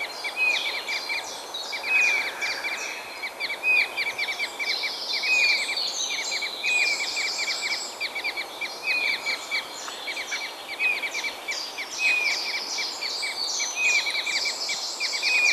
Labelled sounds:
Red Crossbill (Loxia curvirostra)
- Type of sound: call